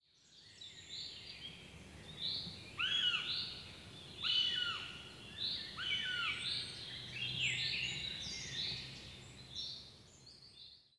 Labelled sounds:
Northern Goshawk (Accipiter gentilis)
- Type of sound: call
- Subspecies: gentilis
- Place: Naturpark Stromberg-Heuchelberg, Baden-Württemberg, Germany
- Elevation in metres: 400
- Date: 2020-05-17 07:25
- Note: Unattended recording from frequently used forest track in mixed forest. Equipment: Sony PCM-D100. Not exact location due to conservation. Extract of XC672071 Under the wings of Northern Goshawk - Soundscapes